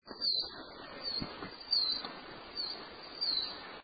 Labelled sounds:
Band-winged Nightjar (Systellura longirostris)
- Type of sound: song
- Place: Reserva El Malmo, Tunja, Boyaca, Colombia
- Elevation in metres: 2900
- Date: 2008-06-25 08:30